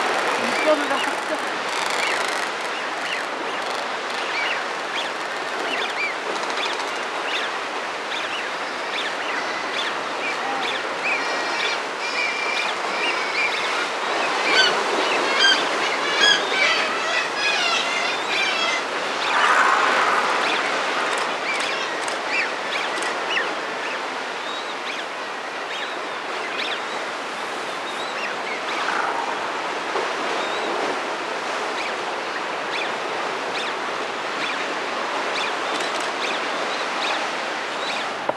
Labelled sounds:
Razorbill (Alca torda)
- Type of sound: call, song
- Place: Onverdarnes, Iceland
- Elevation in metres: 0
- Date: 2018-07-17 16:00